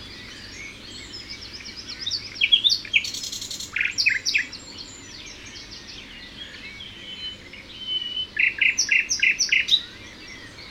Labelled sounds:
Common Nightingale (Luscinia megarhynchos)
- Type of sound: song